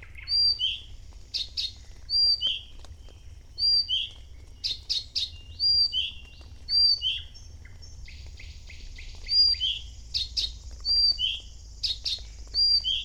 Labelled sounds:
Blyth's Reed Warbler (Acrocephalus dumetorum)
- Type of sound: song